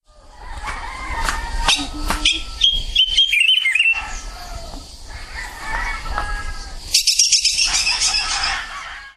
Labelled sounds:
Visayan Bulbul (Hypsipetes guimarasensis)
- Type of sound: song
- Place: Mt Kanla-on, Negros, Philippines
- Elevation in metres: 1600
- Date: 2012-03-14 05:30